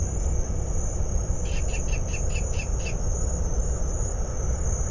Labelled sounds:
Least Bittern (Ixobrychus exilis)
- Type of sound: call
- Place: Minatitlan, refineria de SAnta Alejandrina, Veracruz, Mexico
- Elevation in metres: 40
- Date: 2015-12-02 06:00